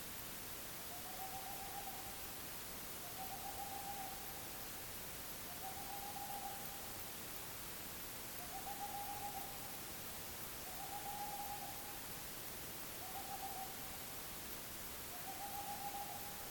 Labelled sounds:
Boreal Owl (Aegolius funereus)
- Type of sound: song